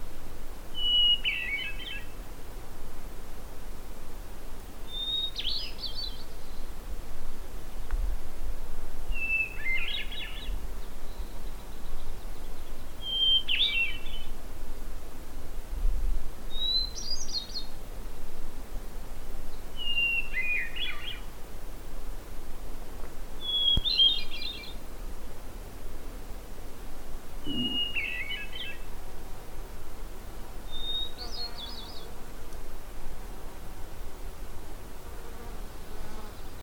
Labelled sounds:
Hermit Thrush (Catharus guttatus)
- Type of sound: song